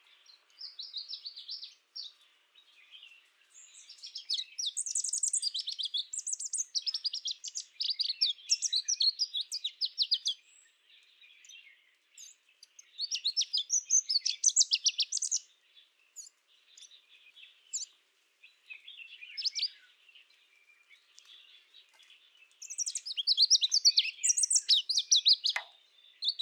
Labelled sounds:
Pallas's Leaf Warbler (Phylloscopus proregulus)
- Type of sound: subsong
- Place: Ngong Ping, Lantau Island, Hong Kong, China
- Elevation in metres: 440
- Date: 2012-03-16 09:00
- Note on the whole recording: Evergreen broadleaf closed-canopy shrubland. Normalised, 10dB NR, 12dB HP 1500Hz